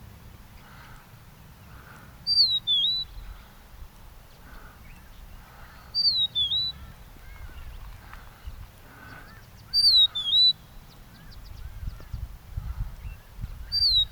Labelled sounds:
Rufous-naped Lark (Mirafra africana)
- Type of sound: call